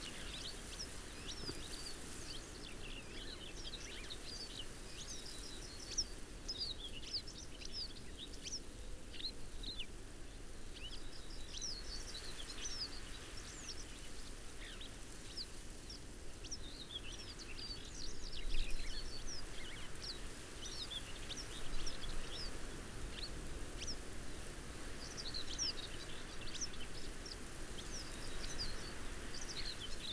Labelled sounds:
Western Yellow Wagtail (Motacilla flava)